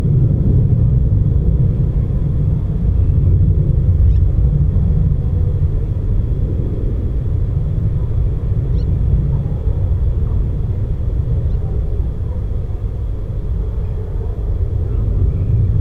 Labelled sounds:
Little Tern (Sternula albifrons)
- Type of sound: nocturnal flight call
- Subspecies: albifrons
- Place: Devesa de L'Albufera, Valencia, Spain
- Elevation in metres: 0
- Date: 2022-06-30 23:30